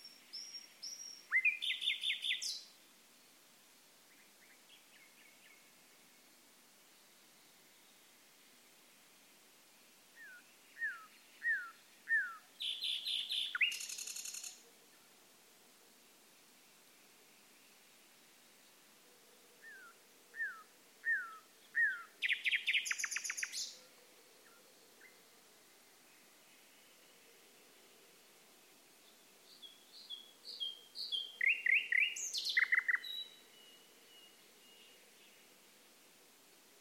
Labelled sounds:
Common Nightingale (Luscinia megarhynchos)
- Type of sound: song